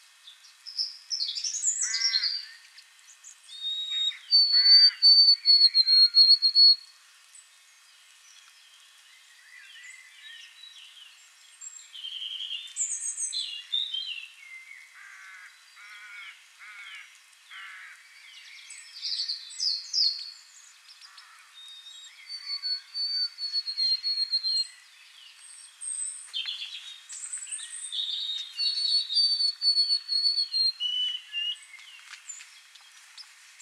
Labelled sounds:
White-throated Sparrow (Zonotrichia albicollis)
- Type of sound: song